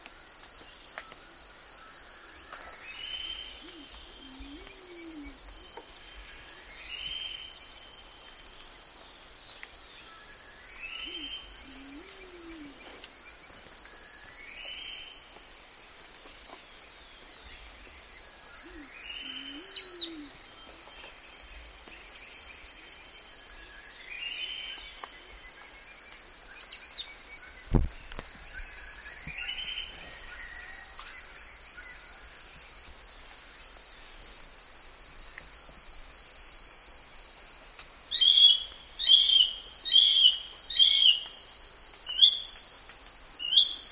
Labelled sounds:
Variable Goshawk (Accipiter hiogaster)
- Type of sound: call, song
- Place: Weda, Central Halmahera, North Maluku, Indonesia
- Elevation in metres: 80
- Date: 2014-09-22 09:30